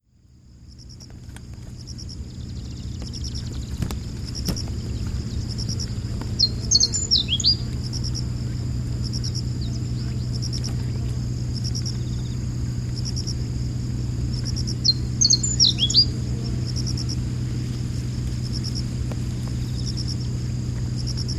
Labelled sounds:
Japanese Reed Bunting (Emberiza yessoensis)
- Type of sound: song
- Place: Sasagawa Station (near Tonosho), Chiba Prefecture, Japan
- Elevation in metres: 0
- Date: 2014-08-24 11:00